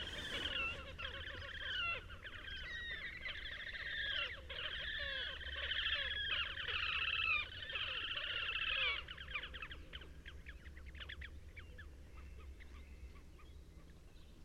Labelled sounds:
Horned Grebe (Podiceps auritus)